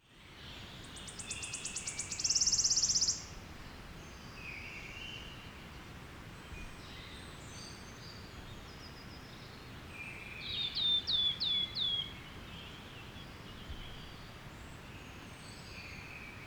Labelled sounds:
Wood Warbler (Phylloscopus sibilatrix)
- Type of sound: Song
- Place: Yarner Wood, Dartmoor, Devon, United Kingdom
- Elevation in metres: 115
- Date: 2012-04-22
- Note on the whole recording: Second phrase is less frequent piping-song